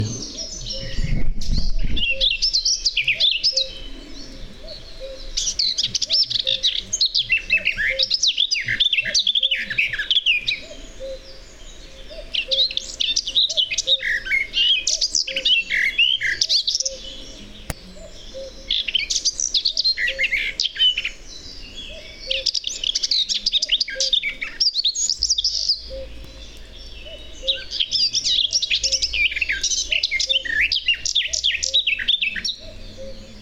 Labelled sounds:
Garden Warbler (Sylvia borin)
- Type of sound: song
- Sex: male
- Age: adult
- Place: Kvallåkragölen, Karlshamn Municipality, Blekinge län, Sweden
- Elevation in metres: 30
- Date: 2016-05-28 11:35